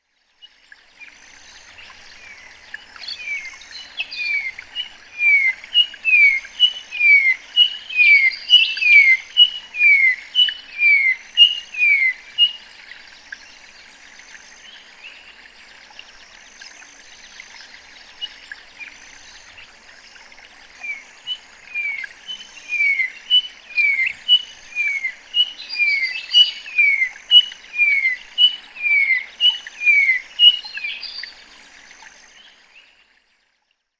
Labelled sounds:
Crested Shriketit (Falcunculus frontatus)
- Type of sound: song
- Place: Wallangra, New South Wales, Australia
- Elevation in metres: 500
- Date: 2015-10-15 16:00
- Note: Stream noise in background